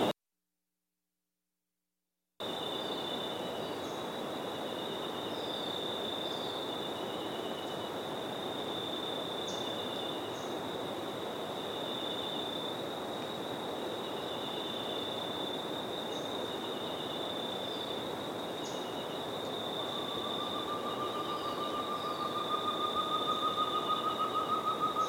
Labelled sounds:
Schwartz's Antthrush (Chamaeza turdina)
- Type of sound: song